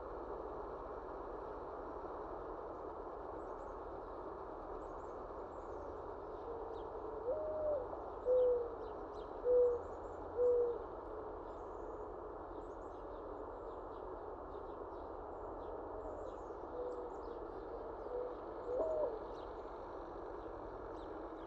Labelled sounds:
Mourning Dove (Zenaida macroura)
- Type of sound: song